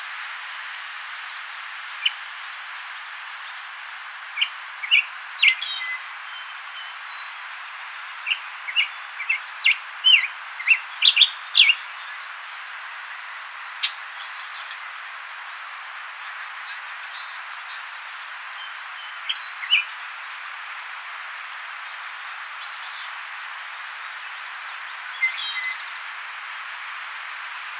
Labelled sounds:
Black-headed Grosbeak (Pheucticus melanocephalus)
- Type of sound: song